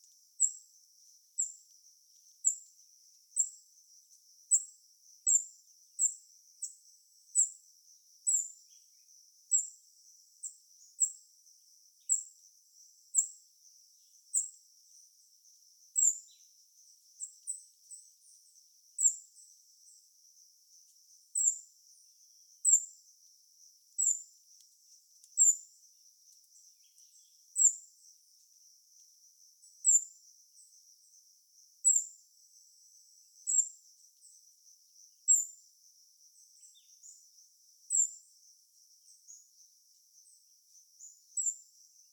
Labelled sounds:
Western Spindalis (Spindalis zena)
- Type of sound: call
- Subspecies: benedicti
- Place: S of Cozumel town, Cozumel Is., Quintana Roo, Mexico
- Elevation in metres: 10
- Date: 2016-08-12 08:00